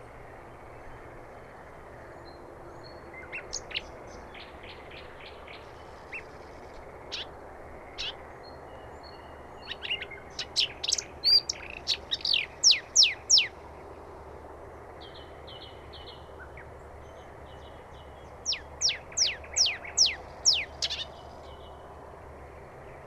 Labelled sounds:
Marsh Warbler (Acrocephalus palustris)
- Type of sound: song